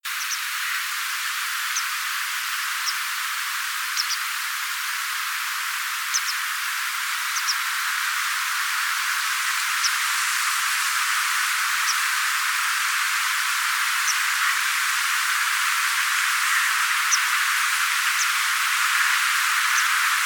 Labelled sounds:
Grey Wagtail (Motacilla cinerea)
- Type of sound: flight call
- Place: Gedser, Kroghage, Denmark
- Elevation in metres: 3
- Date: 2017-11-04 10:03